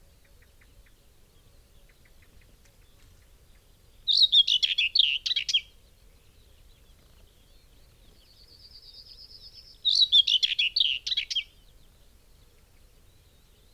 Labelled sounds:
Common Whitethroat (Curruca communis)